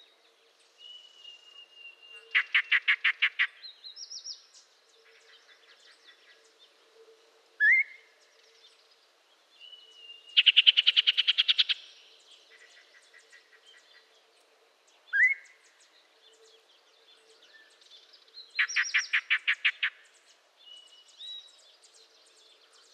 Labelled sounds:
Yellow-breasted Chat (Icteria virens)
- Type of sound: song